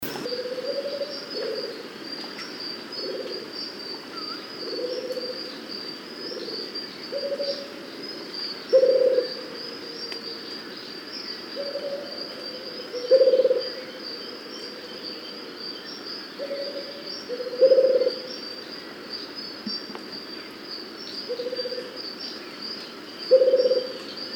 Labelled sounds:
Rufous-capped Motmot (Baryphthengus ruficapillus)
- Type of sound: song
- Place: Parque do Zizo, Sao Paulo state, Brazil
- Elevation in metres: 700
- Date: 2006-11-10 04:47
- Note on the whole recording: Humid forest - just getting light